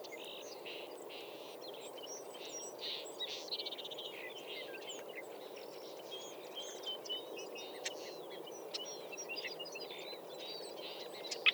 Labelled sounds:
Red-winged Blackbird (Agelaius phoeniceus)
- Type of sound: song